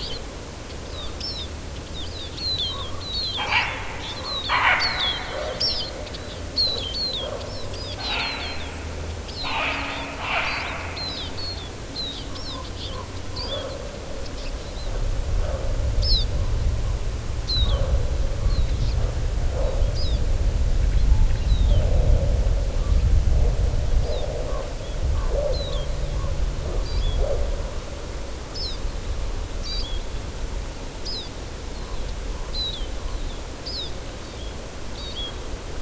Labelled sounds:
Ural Owl (Strix uralensis)
- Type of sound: call